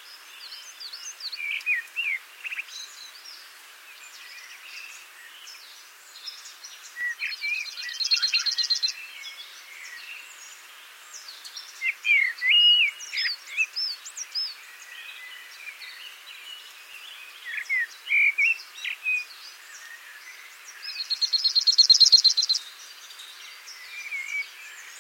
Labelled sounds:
Cirl Bunting (Emberiza cirlus)
- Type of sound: song